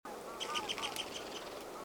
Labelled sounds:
Red Crossbill (Loxia curvirostra)
- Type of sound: flight call
- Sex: male
- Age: adult
- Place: Sgeith Chùrr, Highland, Scotland, United Kingdom
- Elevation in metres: 220
- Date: 2021-01-07 13:51
- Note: flight calls of a single male